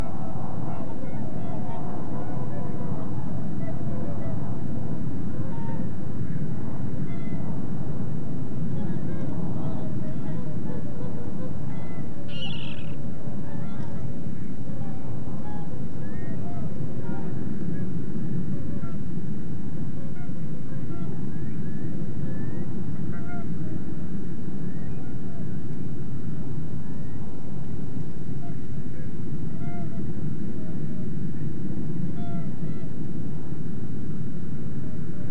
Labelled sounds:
Water Rail (Rallus aquaticus)
- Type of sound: call
- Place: Tacumshane, Wexford, County Wexford, Ireland
- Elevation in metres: 0
- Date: 2022-02-22 20:21